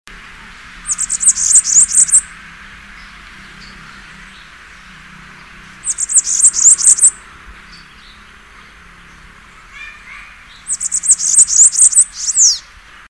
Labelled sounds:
Bananaquit (Coereba flaveola)
- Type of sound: song
- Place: Encarnacion, Paraguay
- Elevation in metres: 0
- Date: 2007-08-15 15:00
- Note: variation. in city